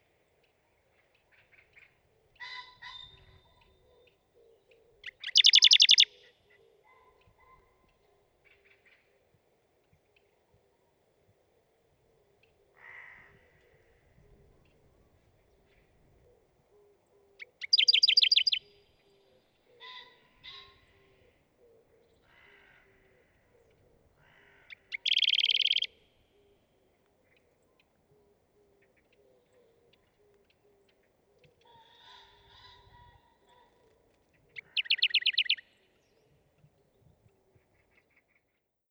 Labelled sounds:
Radde's Warbler (Phylloscopus schwarzi)
- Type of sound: song